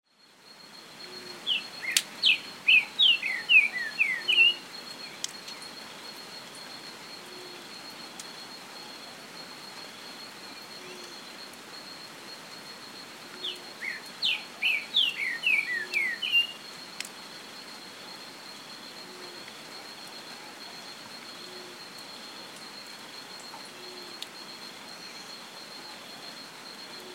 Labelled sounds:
Streaked Saltator (Saltator striatipectus)
- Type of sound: song
- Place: El Progreso, Zumba, Zamora Chinchipe, Ecuador
- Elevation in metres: 1500
- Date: 2016-10-08 09:30